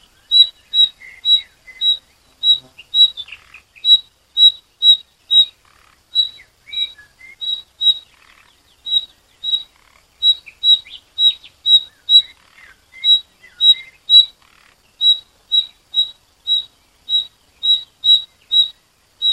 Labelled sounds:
Common Nightingale (Luscinia megarhynchos)
- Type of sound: call